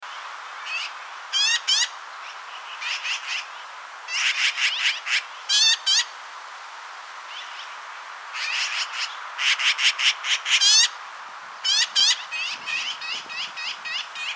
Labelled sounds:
Yellow-billed Magpie (Pica nuttalli)
- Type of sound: call
- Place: San Luis Reservoir SRA--Basalt Campground, Merced County, California, United States
- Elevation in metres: 190
- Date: 2015-05-18 17:35